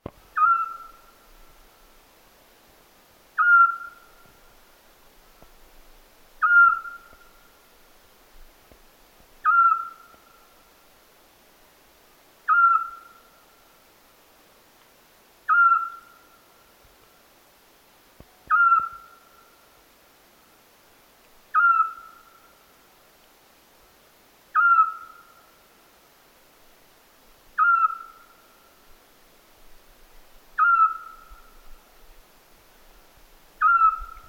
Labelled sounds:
Eurasian Scops Owl (Otus scops)
- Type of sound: call
- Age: adult
- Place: Sierra de las Nieves (zona Quejigales) Málaga, Andalucía, Spain
- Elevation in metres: 1400
- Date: 2020-06-03 23:00